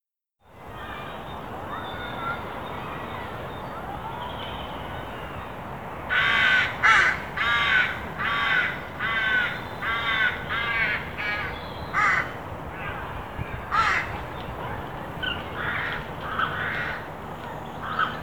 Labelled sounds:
Rook (Corvus frugilegus)
- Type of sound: call, song
- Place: Wyken Croft Nature park, Coventry, West Midlands, England, United Kingdom
- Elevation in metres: 80
- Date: 2018-03-11 15:15